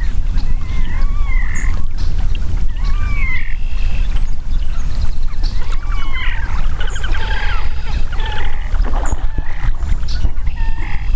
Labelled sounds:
Horned Grebe (Podiceps auritus)
- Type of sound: Multiple vocalizations by courting couple